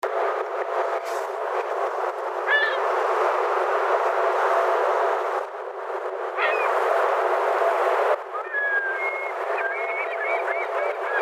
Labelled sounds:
California Gull (Larus californicus)
- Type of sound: call, song
- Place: University of Wyoming (near Laramie), Albany, Wyoming, United States
- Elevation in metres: 2200
- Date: 2013-03-16 12:30